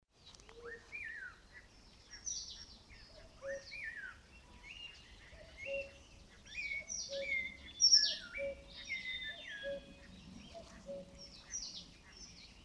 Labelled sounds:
Grey-sided Laughingthrush (Pterorhinus caerulatus)
- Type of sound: call, song
- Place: Algarah, Darjeeling, West Bengal, India
- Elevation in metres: 1900
- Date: 2017-05-14 06:48